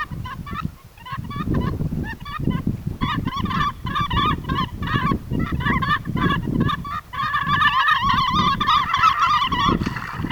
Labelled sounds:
Hooded Grebe (Podiceps gallardoi)
- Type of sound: call